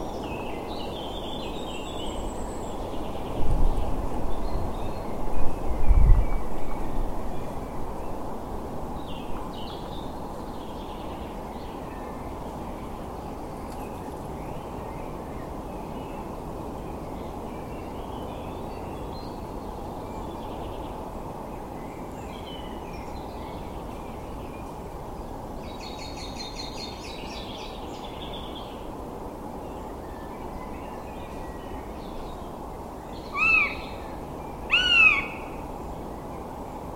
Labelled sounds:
Northern Goshawk (Accipiter gentilis)
- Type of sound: call